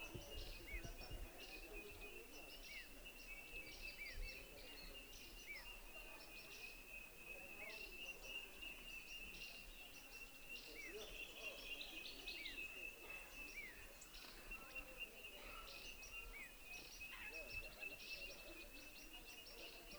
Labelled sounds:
Scarlet-fronted Parakeet (Psittacara wagleri)
- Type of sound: song